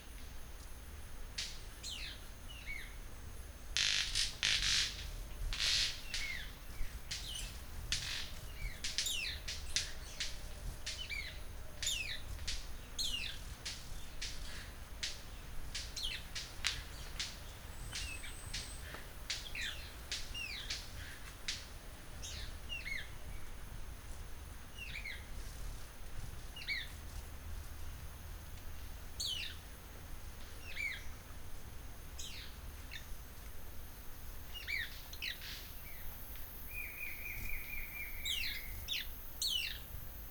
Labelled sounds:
Golden-collared Manakin (Manacus vitellinus)